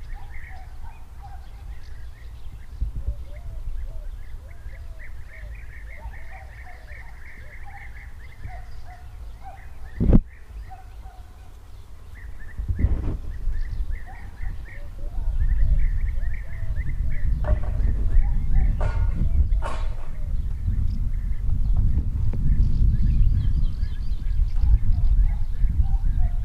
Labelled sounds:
European Bee-eater (Merops apiaster)
- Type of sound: flight call